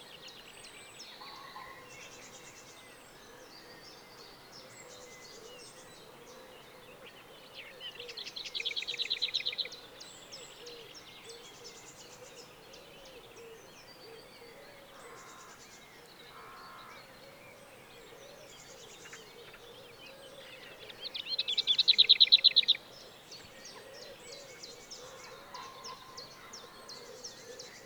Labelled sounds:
Lesser Whitethroat (Curruca curruca)
- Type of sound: song